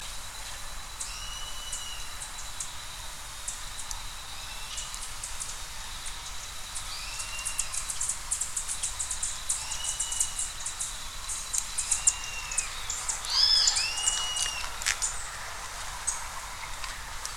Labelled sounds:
Hooded Tanager (Nemosia pileata)
- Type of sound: ID certainty 100%. (Archiv. tape 371 side B track 3 seq. A)